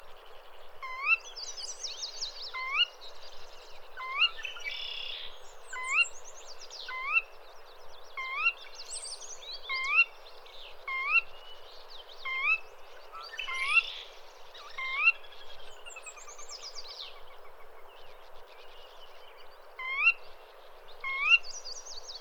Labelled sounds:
Sora (Porzana carolina)
- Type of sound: call
- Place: Pacific Creek, Grand Teton NP, Wyoming, United States
- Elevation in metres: 2077
- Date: 2008-06-27 06:50